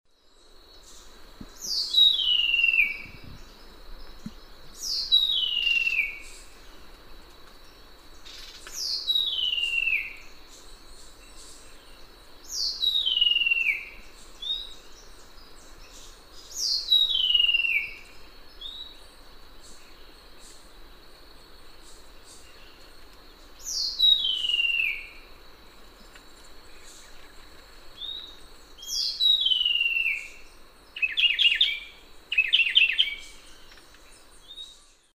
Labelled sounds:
White-breasted Wood Wren (Henicorhina leucosticta)
- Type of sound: song
- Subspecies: hauxwelli
- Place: Napo: km 11.6 Narupa-Loreto road, Ecuador
- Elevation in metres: 1135